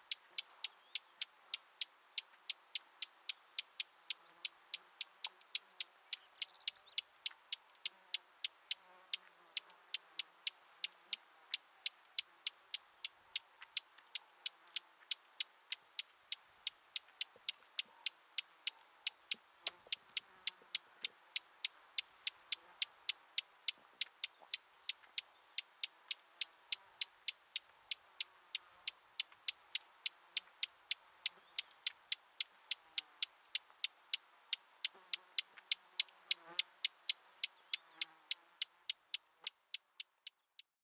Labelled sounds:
Dusky Warbler (Phylloscopus fuscatus)